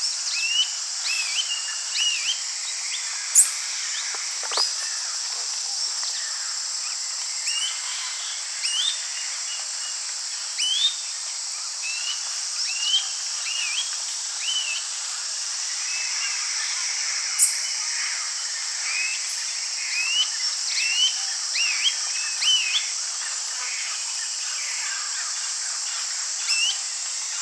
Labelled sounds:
Grey-crowned Flatbill (Tolmomyias poliocephalus)
- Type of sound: song